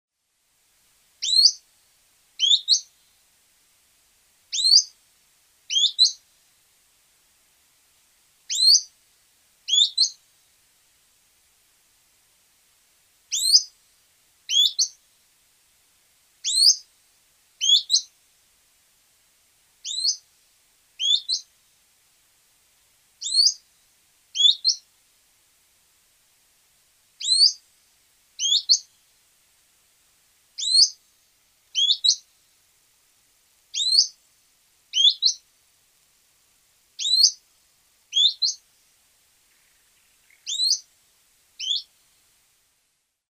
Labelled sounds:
Ochre-cheeked Spinetail (Synallaxis scutata)
- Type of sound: Song
- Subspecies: whitii
- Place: Serrania de Acambuco, Tartagal, Salta, Argentina
- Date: 2005-07-02